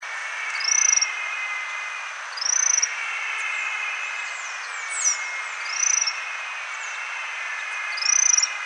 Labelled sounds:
Tropical Kingbird (Tyrannus melancholicus)
- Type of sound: call
- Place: Alarachi, Tarija, Bolivia
- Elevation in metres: 1100
- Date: 2005-01-28 17:01